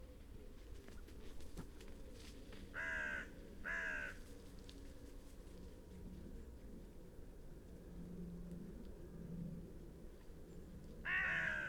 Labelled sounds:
Carrion Crow (Corvus corone)
- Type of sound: call, flight call, wing beats
- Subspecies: corone
- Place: Ryedale District, (near Helperthorpe), North Yorkshire, England, United Kingdom
- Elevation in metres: 80
- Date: 2019-08-13 07:49